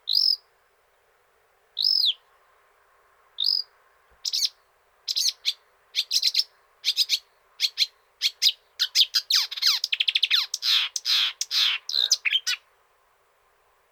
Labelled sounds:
Marsh Warbler (Acrocephalus palustris)
- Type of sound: song